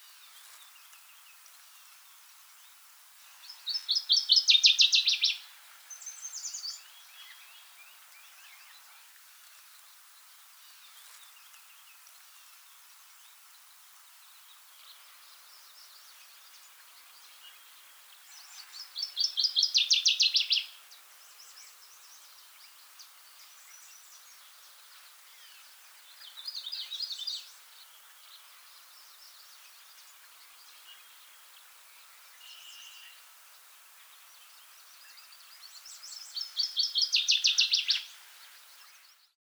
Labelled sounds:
Northern Waterthrush (Parkesia noveboracensis)
- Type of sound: song